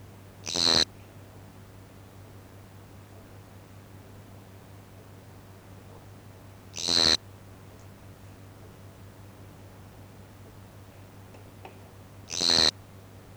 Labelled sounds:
Cyprian Stripe-headed Cricket (Modicogryllus cyprius)
- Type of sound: calling song